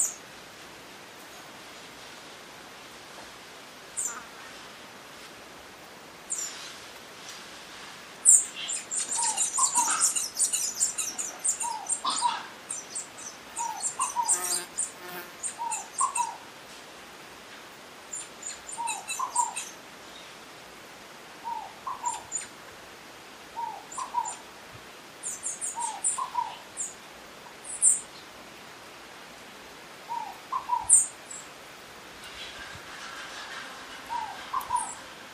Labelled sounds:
Blue Dacnis (Dacnis cayana)